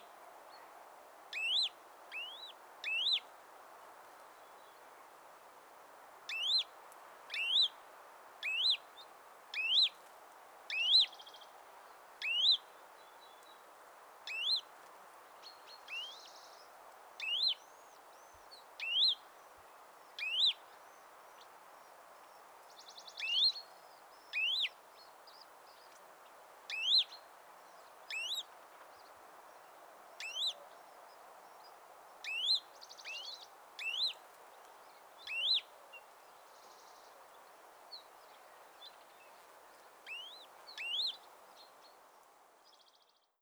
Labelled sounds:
Western Bonelli's Warbler (Phylloscopus bonelli)
- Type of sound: call